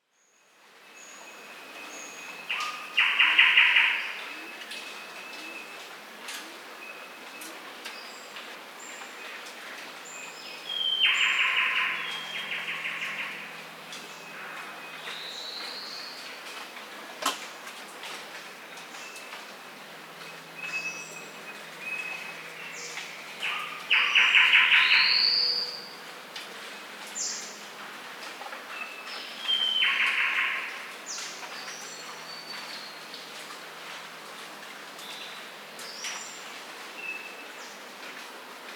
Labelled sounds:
Bower's Shrikethrush (Colluricincla boweri)
- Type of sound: song
- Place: Mt Lewis, Atherton Tableland, Qld, Australia
- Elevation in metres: 1000
- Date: 2017-01-19 10:30